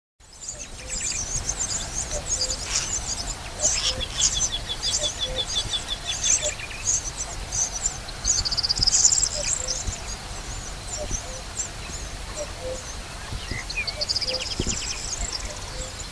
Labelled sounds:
Eurasian Wryneck (Jynx torquilla)
- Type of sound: song
- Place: Zlatinata, Strelcha, Pazardzhik Province, Bulgaria
- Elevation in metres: 480
- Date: 2015-05-09 18:59
- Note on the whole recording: Unfortunatelly the bird was 50 m away